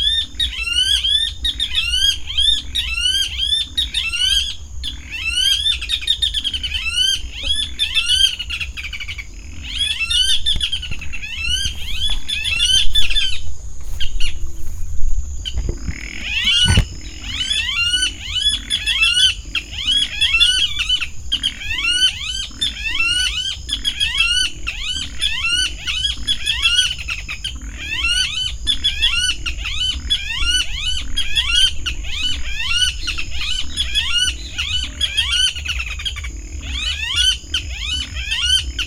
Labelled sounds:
Blackish Rail (Pardirallus nigricans)
- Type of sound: alarm call